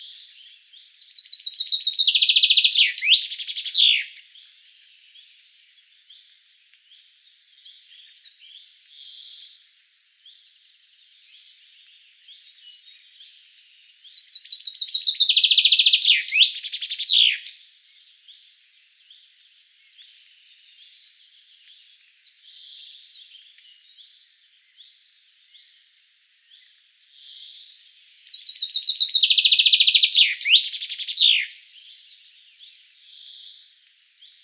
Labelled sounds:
Common Chaffinch (Fringilla coelebs)
- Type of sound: song
- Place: Vitsiälä, Hauho, Finland
- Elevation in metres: 80
- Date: 2016-05-26 08:00